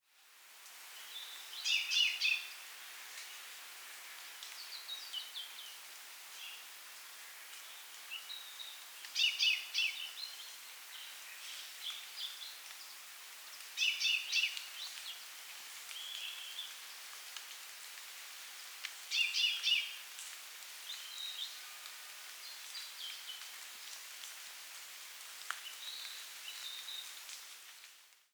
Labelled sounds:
Common Chaffinch (Fringilla coelebs)
- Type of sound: call
- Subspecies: canariensis
- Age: adult
- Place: Tenerife (near Erjos), Santa Cruz de Tenerife, Canarias, Spain
- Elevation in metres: 1000
- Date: 2019-11-08 11:30
- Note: in the woods next to the path to the viewpoint